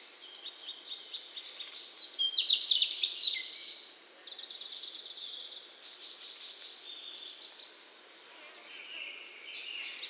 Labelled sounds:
Mugimaki Flycatcher (Ficedula mugimaki)